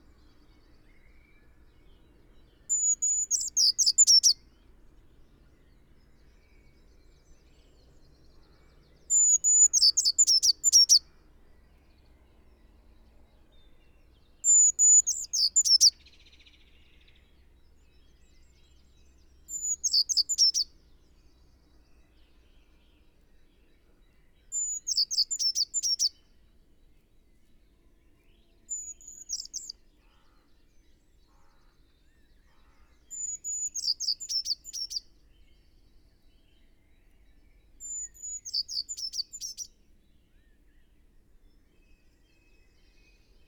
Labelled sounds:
Eurasian Blue Tit (Cyanistes caeruleus)
- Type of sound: call
- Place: Ryedale District (near Helperthorpe), North Yorkshire, England, United Kingdom
- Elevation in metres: 80
- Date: 2017-04-25 05:07